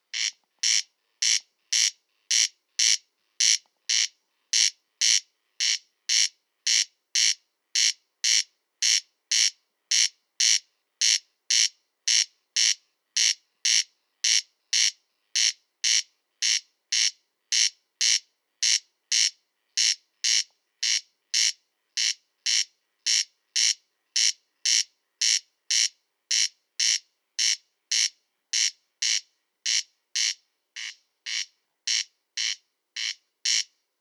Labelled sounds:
Corn Crake (Crex crex)
- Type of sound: song
- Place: Tiercé, Maine-et-Loire, Pays de la Loire, France
- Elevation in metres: 20
- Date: 2019-05-25 02:00